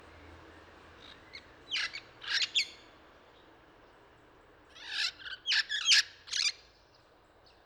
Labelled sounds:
Red-lored Amazon (Amazona autumnalis)
- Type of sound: call
- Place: MEX, Oax, oaxaca Jardin Botanico, Mexico
- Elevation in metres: 1600
- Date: 2020-05-31 07:30